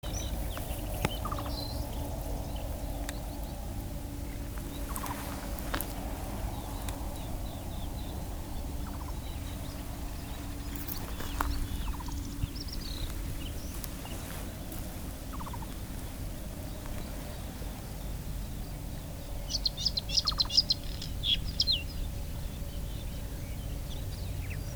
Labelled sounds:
Pallid Harrier (Circus macrourus)
- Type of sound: flight call
- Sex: male
- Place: Khromtau District, Aktobe, Kazakhstan
- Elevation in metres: 260
- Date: 2014-04-27 20:00